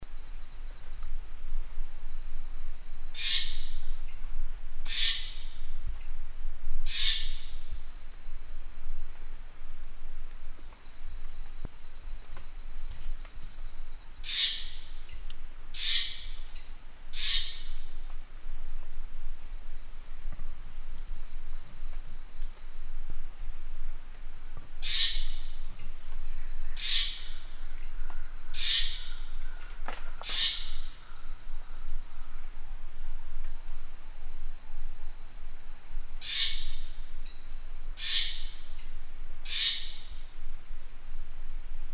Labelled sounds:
Hair-crested Drongo (Dicrurus hottentottus)
- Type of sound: call
- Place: Palau Batudaka, Togian Islands, nr Taningkola, Indonesia
- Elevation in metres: 30
- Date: 2011-06-20 06:00